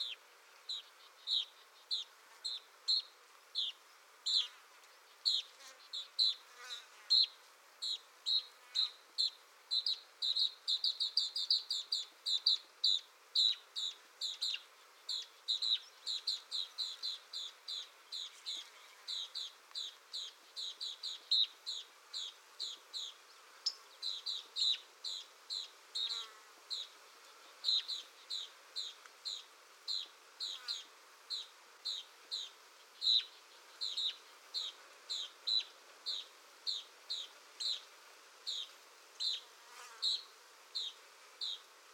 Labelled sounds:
Canyon Wren (Catherpes mexicanus)
- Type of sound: alarm call